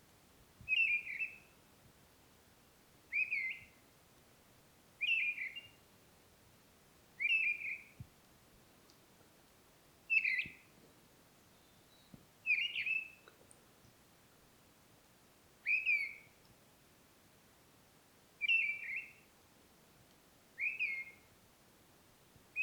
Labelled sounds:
Mistle Thrush (Turdus viscivorus)
- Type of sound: song